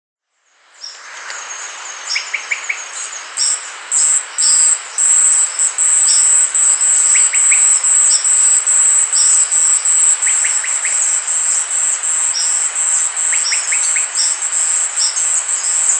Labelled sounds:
Whiskered Wren (Pheugopedius mystacalis)
- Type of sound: call
- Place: El Eden del Combeima, Ibagué, Tolima, Colombia
- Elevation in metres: 1600
- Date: 2022-11-19 11:30